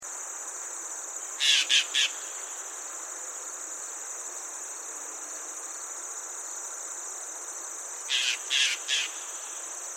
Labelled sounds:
Blue Jay (Cyanocitta cristata)
- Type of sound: alarm call
- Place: Lower Moreland (near Huntingdon Valley), Montgomery, Pennsylvania, United States
- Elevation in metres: 40
- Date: 2010-10-14 07:30
- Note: interaction with sharp-shinned hawk